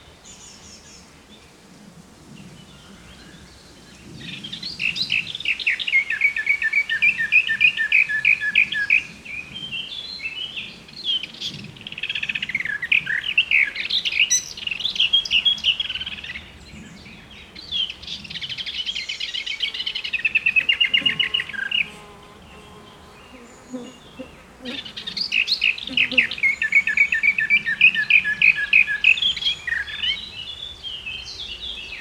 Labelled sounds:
Garden Warbler (Sylvia borin)